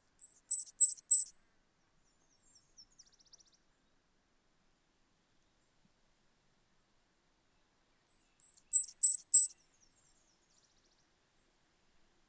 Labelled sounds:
Cape May Warbler (Setophaga tigrina)
- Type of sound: song